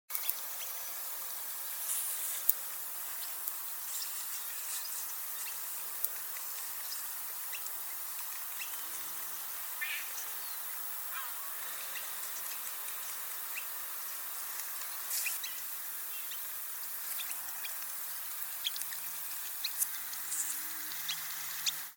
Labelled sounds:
Sanderling (Calidris alba)
- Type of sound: call
- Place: Estuário do Âncora, Caminha, Viana do Castelo, Portugal
- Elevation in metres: 0
- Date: 2021-11-14 11:07